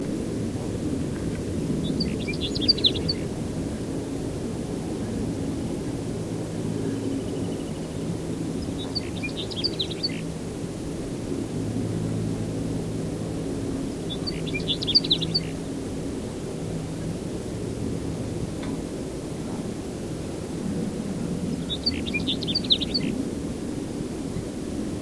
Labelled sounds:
Bell's Sparrow (Artemisiospiza belli)
- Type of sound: song
- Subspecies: belli
- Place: Lake Hughes Road mile 19.04, Los Angeles County, California, United States
- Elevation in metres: 600
- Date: 2016-04-10 11:39